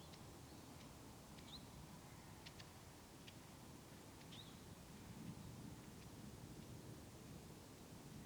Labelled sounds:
Eurasian Siskin (Spinus spinus)
- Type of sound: flight call
- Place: Gambaiseuil, Yvelines, Île-de-France, France
- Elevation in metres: 150
- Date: 2018-02-18 08:00